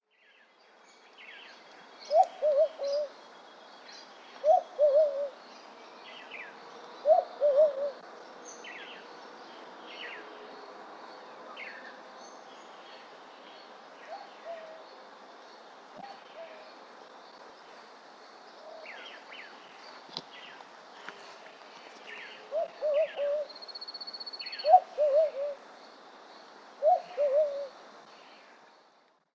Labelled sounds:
Plumbeous Pigeon (Patagioenas plumbea)
- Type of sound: song
- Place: Above San Juan de Oro, Puno, Peru
- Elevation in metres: 1450
- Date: 2007-06-13
- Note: Yungas form - specimen collected